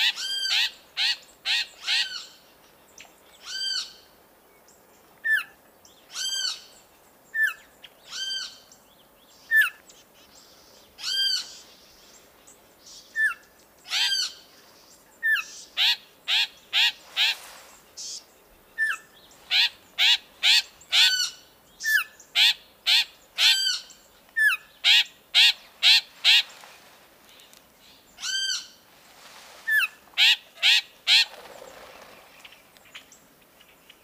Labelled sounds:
Audubon's Oriole (Icterus graduacauda)
- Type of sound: call